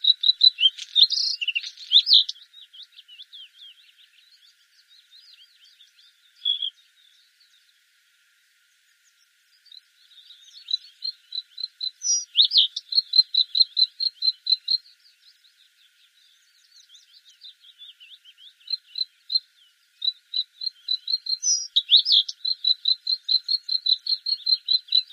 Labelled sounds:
Bluethroat (Luscinia svecica)
- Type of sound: song